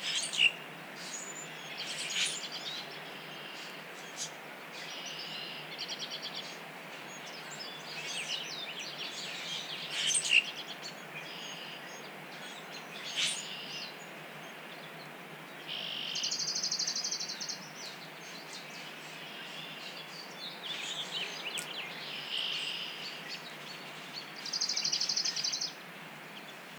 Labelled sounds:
Orange-crowned Warbler (Leiothlypis celata)